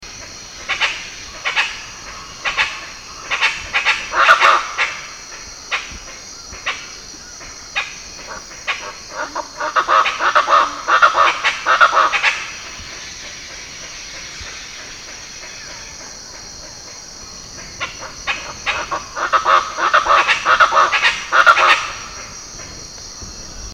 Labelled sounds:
Speckled Chachalaca (Ortalis guttata)
- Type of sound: call, song
- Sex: female, male
- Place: Carauari, State of Amazonas, Brazil
- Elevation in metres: 100
- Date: 2014-12-04 08:30